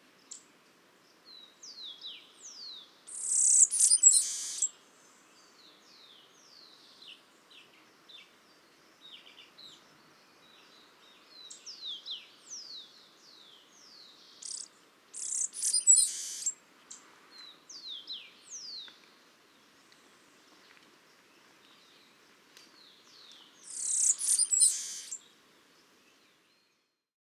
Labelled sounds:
Slaty Finch (Haplospiza rustica)
- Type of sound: song